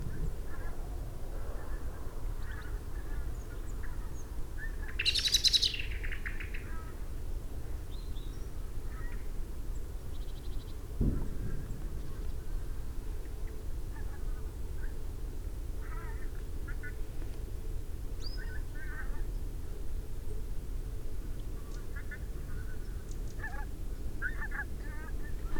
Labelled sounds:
Pink-footed Goose (Anser brachyrhynchus)
- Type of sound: call, flight call
- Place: Ryedale District (near Helperthorpe), North Yorkshire, England, United Kingdom
- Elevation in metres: 80
- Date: 2018-01-01 09:11
- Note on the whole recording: Pink-footed goose call ... not filtered ... parabolic ... background noise ... recordist noise ... etc